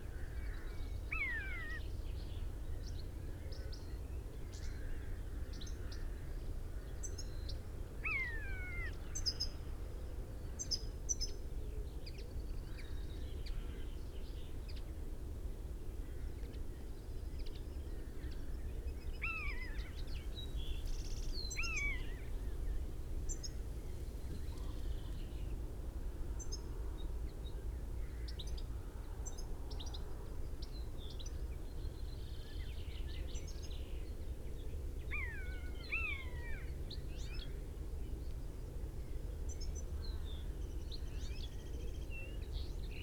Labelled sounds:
Common Buzzard (Buteo buteo)
- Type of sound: call